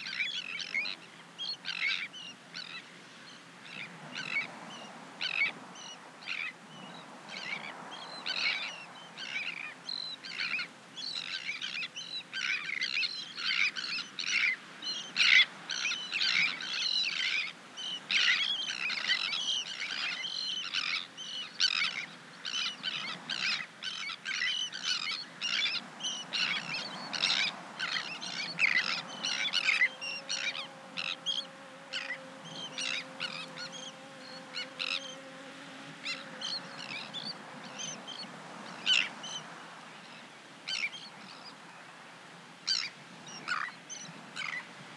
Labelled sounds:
Sandwich Tern (Thalasseus sandvicensis)
- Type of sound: flight call